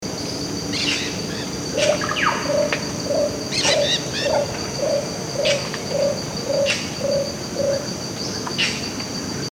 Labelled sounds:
Scarlet-crowned Barbet (Capito aurovirens)
- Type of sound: song
- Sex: male
- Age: adult
- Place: Benjamin Constant, State of Amazonas, Brazil
- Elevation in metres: 80
- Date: 2020-09-26 08:00